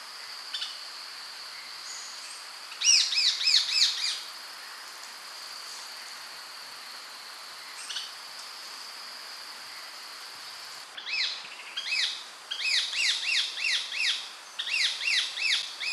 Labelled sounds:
White-collared Foliage-gleaner (Anabazenops fuscus)
- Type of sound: call